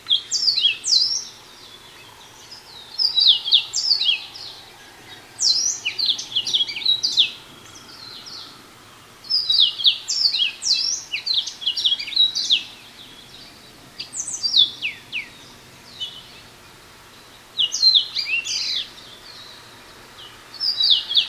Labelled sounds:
Yellow-fronted Canary (Crithagra mozambica)
- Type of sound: song
- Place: Volcano, Hawaii County, Hawaii, United States
- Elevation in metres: 1200
- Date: 2017-08-10 05:46
- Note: Japanese White-eye (Zosterops japonicus)? SNR≤39dB. Sony PCM-M10 internal microphones with Reinhardt windscreen